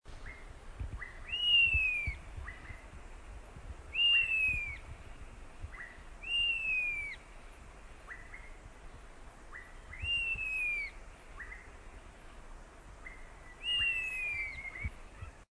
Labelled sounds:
Tufted Antshrike (Mackenziaena severa)
- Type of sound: song
- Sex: male
- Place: Reserva Yaguarundí, Guaraní, Misiónes, Argentina
- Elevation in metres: 480
- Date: 2004-05-15 09:00
- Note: Whistles of a male antshrike in bamboo undergrowth